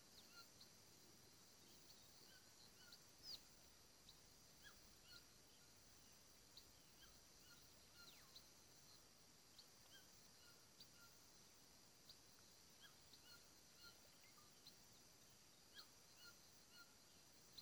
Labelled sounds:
White-throated Toucan (Ramphastos tucanus)
- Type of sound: song